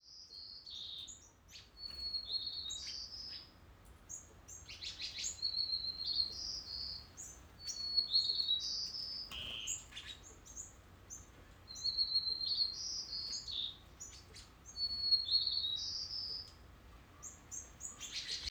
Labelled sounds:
White-crowned Sparrow (Zonotrichia leucophrys)
- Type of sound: call
- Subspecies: gambelii
- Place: Chilliwack, Fraser Valley, British Columbia, Canada
- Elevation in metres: 110
- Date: 2022-04-26 10:46